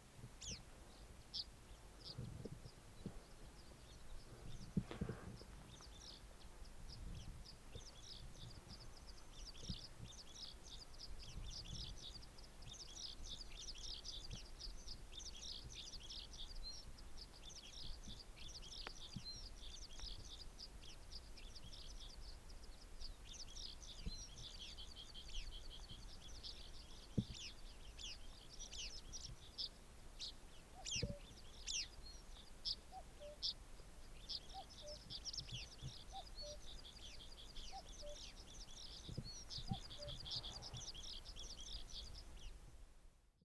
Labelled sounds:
Blyth's Pipit (Anthus godlewskii)